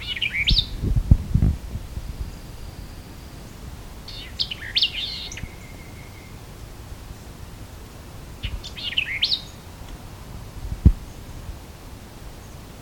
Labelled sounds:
White-eyed Vireo (Vireo griseus)
- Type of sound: song